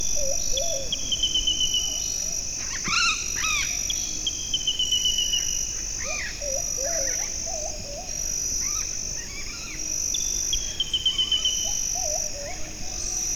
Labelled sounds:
Grey-breasted Crake (Laterallus exilis)
- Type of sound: song
- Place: CICRA, PE, Peru
- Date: 2007-12-04 06:34
- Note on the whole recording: track T1623. Habitat: Edge of runway. Weather: Warm, cloudy. Distance to observer: 10m. Id-ed by: Voice. Sex of main vocalizer: ?. Number vocalizing: 1